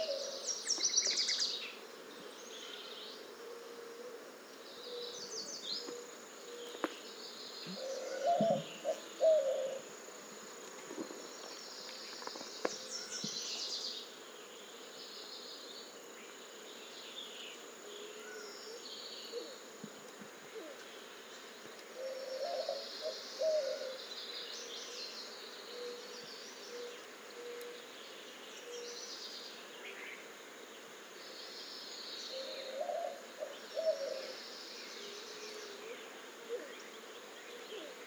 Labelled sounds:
White-winged Dove (Zenaida asiatica)
- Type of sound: song